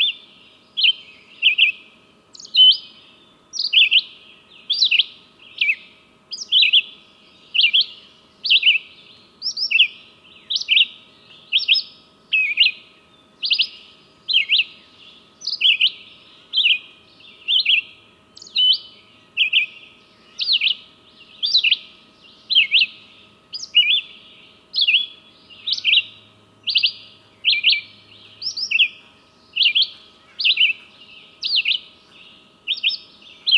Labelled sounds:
Red-eyed Vireo (Vireo olivaceus)
- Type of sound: song